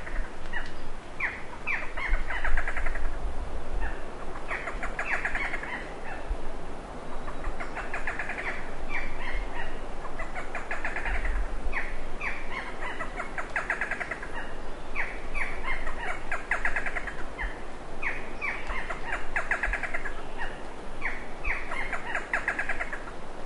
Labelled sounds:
Barred Forest Falcon (Micrastur ruficollis)
- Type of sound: song